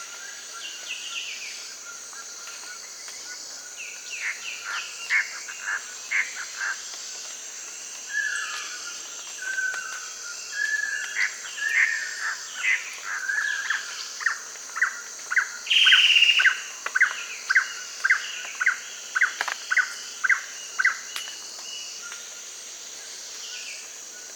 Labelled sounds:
Grey Antbird (Cercomacra cinerascens)
- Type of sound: female song